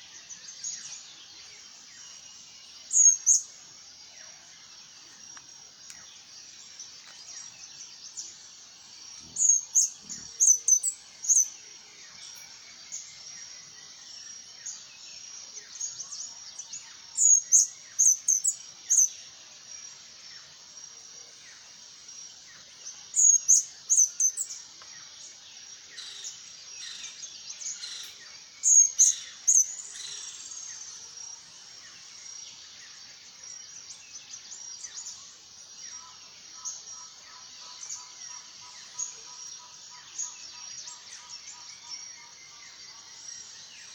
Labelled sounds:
Rufous-tailed Hummingbird (Amazilia tzacatl)
- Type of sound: song